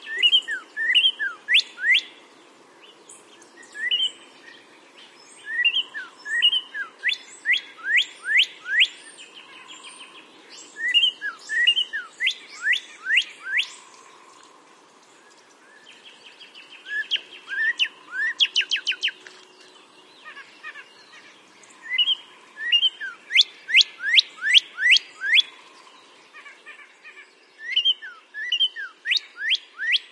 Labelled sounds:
Northern Cardinal (Cardinalis cardinalis)
- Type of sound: song